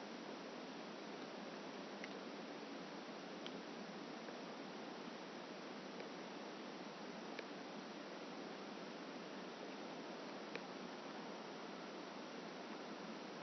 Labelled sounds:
Tawny Owl (Strix aluco)
- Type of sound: song